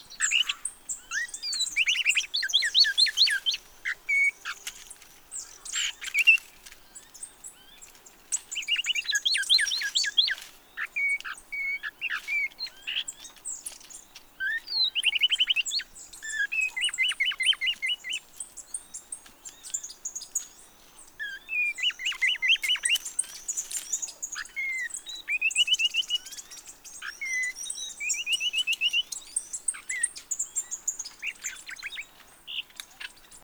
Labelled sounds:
Peruvian Wren (Cinnycerthia peruana)
- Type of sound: song